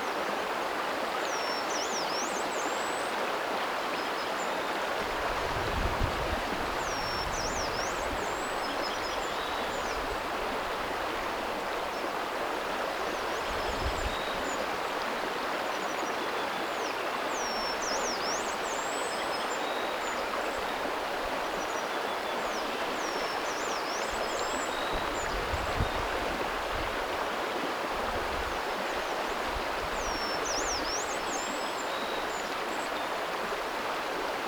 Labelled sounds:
Little Bunting (Emberiza pusilla)
- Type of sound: song